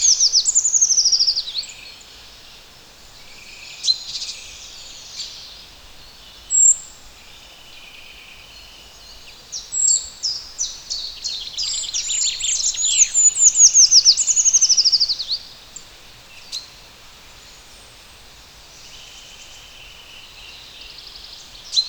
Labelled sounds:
Eurasian Treecreeper (Certhia familiaris)